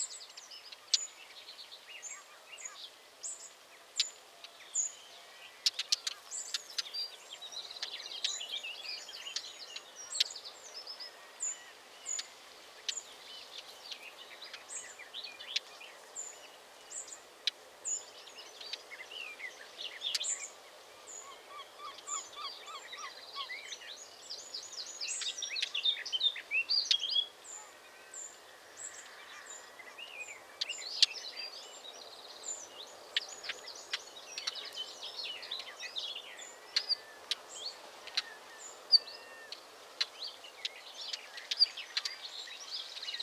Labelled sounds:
Northern Wheatear (Oenanthe oenanthe)